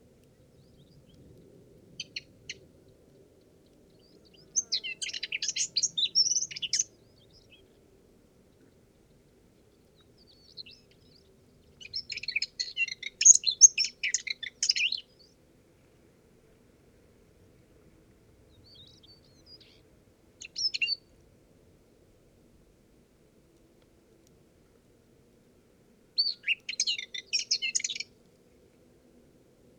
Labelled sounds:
Eastern Subalpine Warbler (Curruca cantillans)
- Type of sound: call, song
- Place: Plan-d'Aups-Sainte-Baume, Var, Provence-Alpes-Côte d'Azur, France
- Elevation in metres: 950
- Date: 2018-04-15 12:30